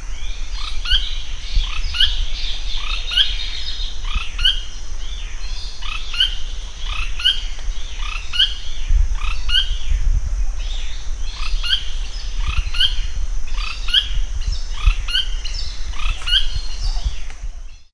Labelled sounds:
Chestnut-throated Spinetail (Synallaxis cherriei)
- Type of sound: song